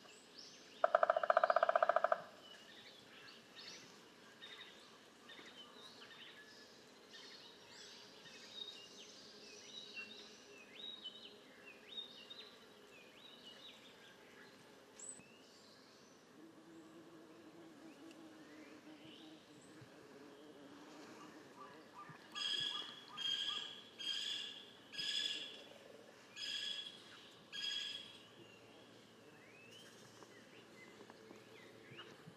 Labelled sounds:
Golden-cheeked Woodpecker (Melanerpes chrysogenys)
- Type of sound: call, drumming
- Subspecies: chrysogenys
- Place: Tecuitata (pueblo), Nayarit, Mexico
- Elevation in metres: 500
- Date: 2019-04-28 09:18
- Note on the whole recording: two birds, neither seen, counter-drumming (but as pair or rivals?); interval altered at 4:16